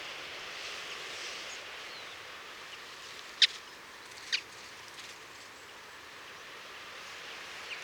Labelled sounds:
Brambling (Fringilla montifringilla)
- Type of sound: call, flight call
- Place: Carolles, Manche, Normandie, France
- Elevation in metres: 40
- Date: 2021-10-25 09:00